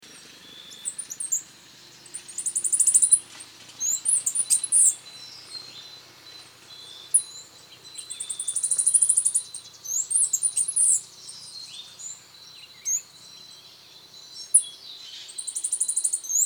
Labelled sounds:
Costa Rican Brushfinch (Arremon costaricensis)
- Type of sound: song
- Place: San Vito, Puntarenas, Costa Rica
- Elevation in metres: 1200
- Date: 2019-02-12